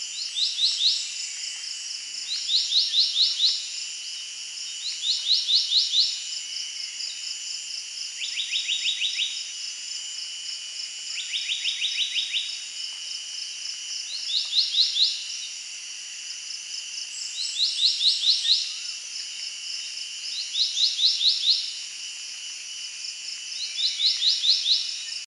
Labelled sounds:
Black-naped Monarch (Hypothymis azurea)
- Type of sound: song